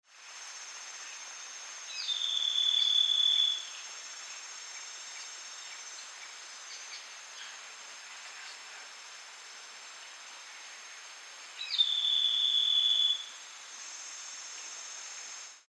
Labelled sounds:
Chestnut-throated Apalis (Apalis porphyrolaema)
- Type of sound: song
- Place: Mgahinga National Park, Kisoro, Uganda
- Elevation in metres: 2400
- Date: 2015-02-24 12:31